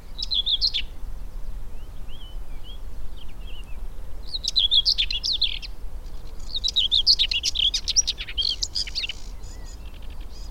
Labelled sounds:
Common Whitethroat (Curruca communis)
- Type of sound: song